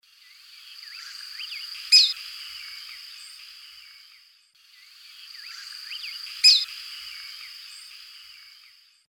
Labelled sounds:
Golden Grosbeak (Pheucticus chrysogaster)
- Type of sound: call
- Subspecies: chrysogaster
- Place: Loja: Macará-Zapotillo road, Ecuador
- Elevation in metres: 600